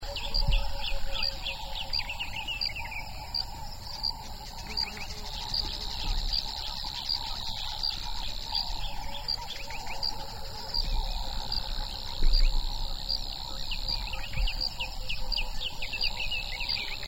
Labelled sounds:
Moustached Grass Warbler (Melocichla mentalis)
- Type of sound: call
- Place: South Luangwa National Park Lodge, Zambia
- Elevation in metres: 520
- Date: 2008-02-22 06:30